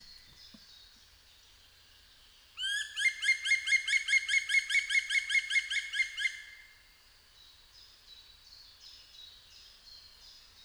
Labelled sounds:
Black Woodpecker (Dryocopus martius)
- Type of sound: song
- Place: Galez, Hautes-Pyrénées, Occitanie, France
- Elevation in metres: 460
- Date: 2020-05-02 09:10